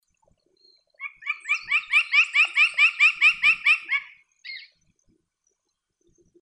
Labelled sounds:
Lineated Woodpecker (Dryocopus lineatus)
- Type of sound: call
- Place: Mata da Ozara, São Sebastião do Tocantins, Tocantins, Brazil
- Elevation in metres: 110
- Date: 2014-06-28 08:00